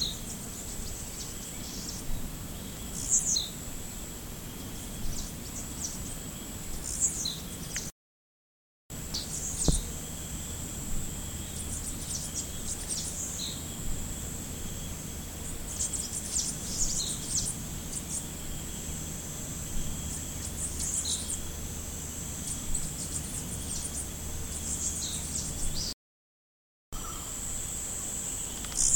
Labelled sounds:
Blue-black Grassquit (Volatinia jacarina)